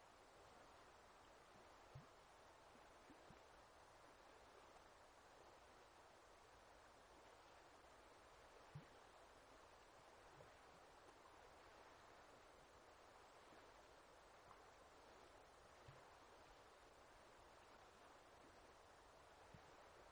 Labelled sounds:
Northern Raven (Corvus corax)
- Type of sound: call